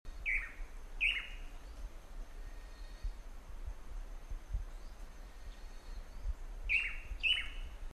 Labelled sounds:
Blue Manakin (Chiroxiphia caudata)
- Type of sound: song
- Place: Mbaracayú, Canindeyu, Paraguay
- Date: 2008-10-23